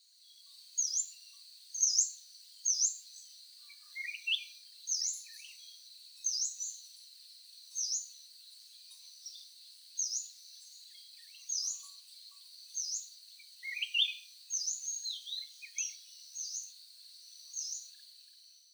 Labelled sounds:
Yellow-browed Warbler (Phylloscopus inornatus)
- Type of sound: call
- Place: Phou Phanang (Tun Wealth), Vientiane Prefecture, Laos
- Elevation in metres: 180
- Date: 2020-10-25 07:00